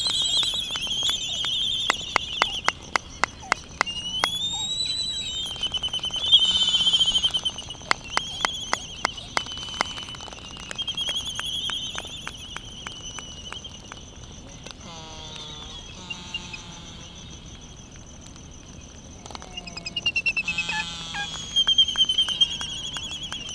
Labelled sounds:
Laysan Albatross (Phoebastria immutabilis)